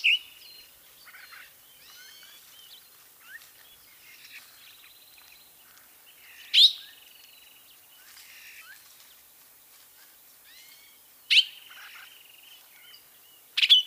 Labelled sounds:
Hooded Oriole (Icterus cucullatus)